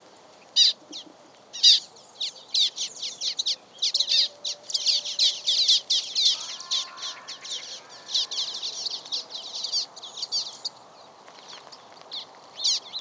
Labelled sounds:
Common Waxbill (Estrilda astrild)
- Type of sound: call
- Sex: female, male
- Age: adult
- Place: As Pozas, O Freixo, Sanxenxo, Galicia, Spain
- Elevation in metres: 0
- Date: 2023-10-06 14:30
- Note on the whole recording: Contact calls from a flock